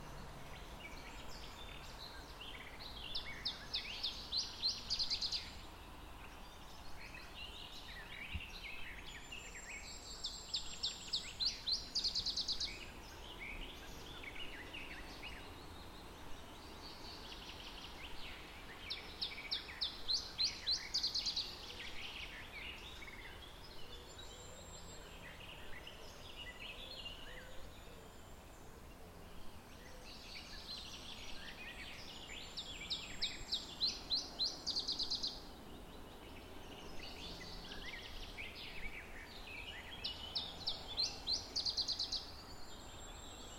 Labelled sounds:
Iberian Chiffchaff (Phylloscopus ibericus)
- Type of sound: song
- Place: Hochtaunuskreis (near Schmitten), Darmstadt, Hessen, Germany
- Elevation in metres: 700
- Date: 2015-06-06 08:00